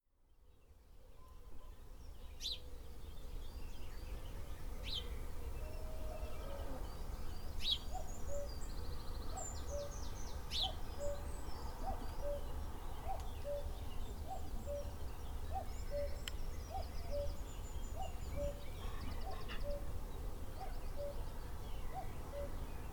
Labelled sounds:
Common Cuckoo (Cuculus canorus)
- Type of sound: call
- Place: Punnett's Town, East Sussex, England, United Kingdom
- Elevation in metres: 110
- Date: 2019-05-01 06:00
- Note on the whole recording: Soundscape of a East Sussex morning on 1 May 2019. Approximately 6am. About 6 degrees celcius, light SW breeze. This Cuckoo arrived on 19 April and has been calling most early mornings since. Not so far during the day or in the evenings